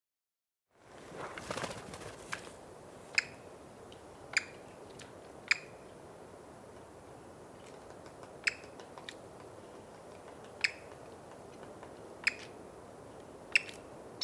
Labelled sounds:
Black-backed Woodpecker (Picoides arcticus)
- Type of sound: call, flight call
- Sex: male
- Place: Isabella Lake area, Superior National Forest, Lake County, Minnesota, United States
- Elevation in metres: 500
- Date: 2014-11-04 13:22
- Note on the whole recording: male, low in burnt tree, flight also (grating trill) at 0:42 Black-backed Woodpeckers were common in this burnt forest area